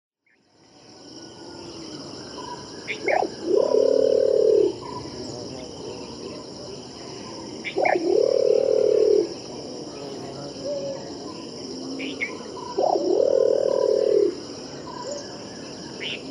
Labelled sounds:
Green Imperial Pigeon (Ducula aenea)